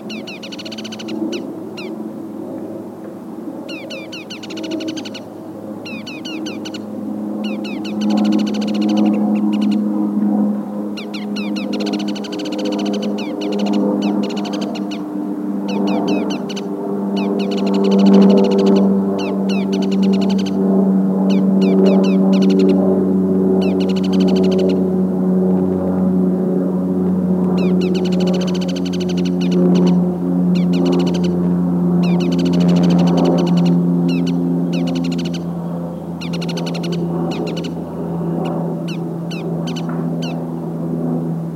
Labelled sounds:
Rufous-crowned Sparrow (Aimophila ruficeps)
- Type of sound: call